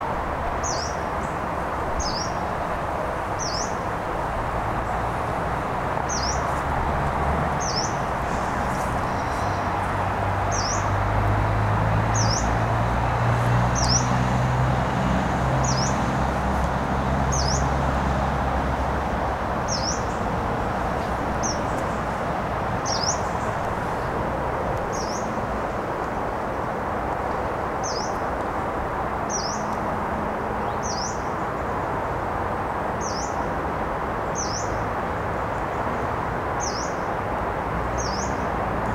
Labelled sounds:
Yellow-browed Warbler (Phylloscopus inornatus)
- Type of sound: call
- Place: Ghent, East Flanders, Flanders, Belgium
- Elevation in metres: 10
- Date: 2014-10-15 12:45
- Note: No modification Bird was fluttering about in the trees Migration